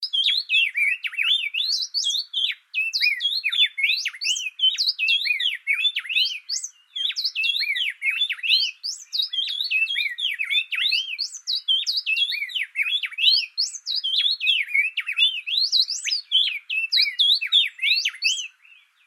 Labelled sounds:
Inca Wren (Pheugopedius eisenmanni)
- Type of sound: song
- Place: Santuario Historico Machu Picchu, Urubamba, Cuzco, Peru
- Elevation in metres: 2300
- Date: 2015-05-18 08:30